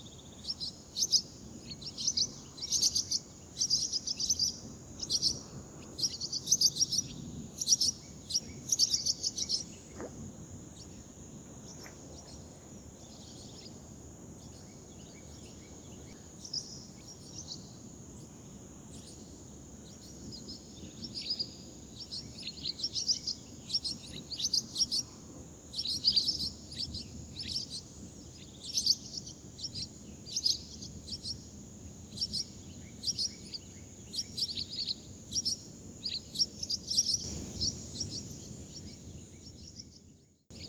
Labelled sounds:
Barn Swallow (Hirundo rustica)
- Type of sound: call